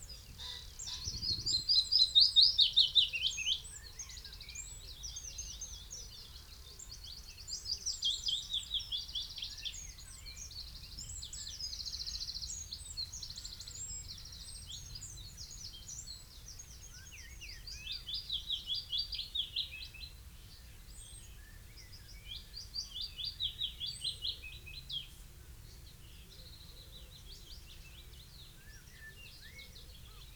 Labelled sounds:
Willow Warbler (Phylloscopus trochilus)